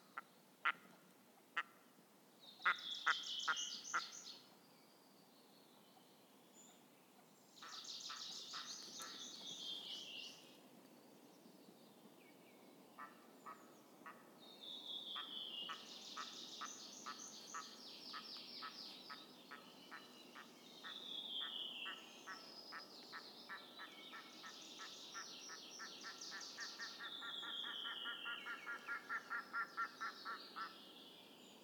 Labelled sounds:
Red-throated Loon (Gavia stellata)
- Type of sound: flight call
- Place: Stora Holmsjön, Borlänge, Sweden
- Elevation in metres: 110
- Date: 2017-05-13 05:53
- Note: Calls from a single bird flying along the shore